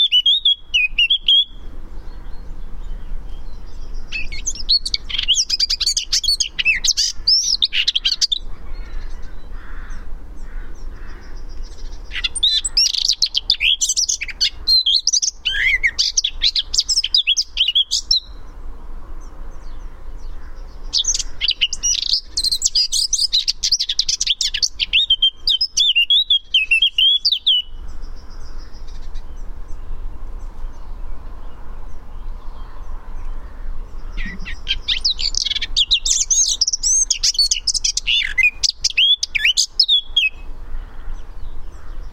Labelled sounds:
Eurasian Blackcap (Sylvia atricapilla)